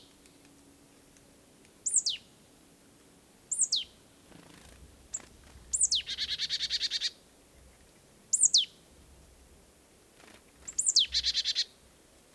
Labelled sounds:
Marsh Tit (Poecile palustris)
- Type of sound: call